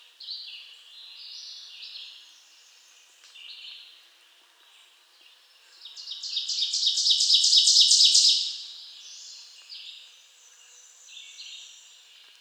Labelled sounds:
Ovenbird (Seiurus aurocapilla)
- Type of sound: song